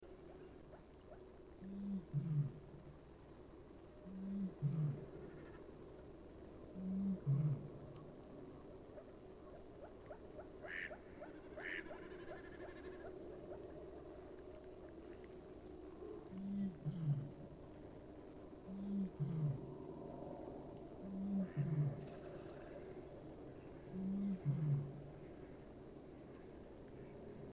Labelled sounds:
Eurasian Bittern (Botaurus stellaris)
- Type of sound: song
- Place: Amperna, Brevik, Västergötland, Sweden
- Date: 2007-04-25